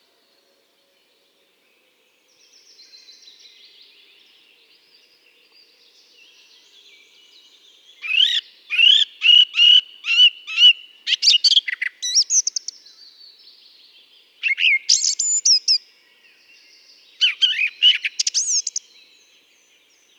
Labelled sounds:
Song Thrush (Turdus philomelos)
- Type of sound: song